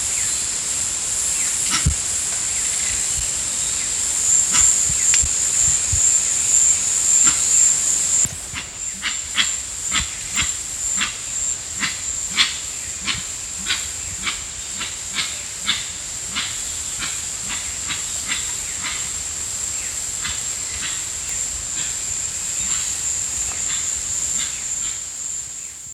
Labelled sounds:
Grey-winged Trumpeter (Psophia crepitans)
- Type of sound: call